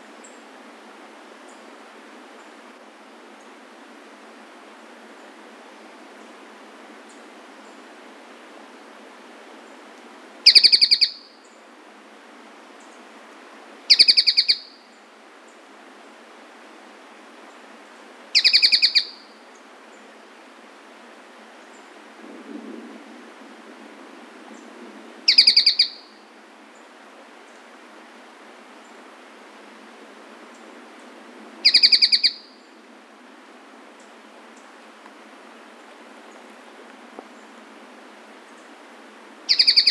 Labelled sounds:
Silvery-fronted Tapaculo (Scytalopus argentifrons)
- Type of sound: alarm call